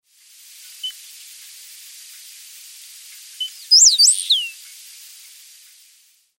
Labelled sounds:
Saffron-cowled Blackbird (Xanthopsar flavus)
- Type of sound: song
- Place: Banados del Indio, Rocha, Uruguay
- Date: 2004-09-19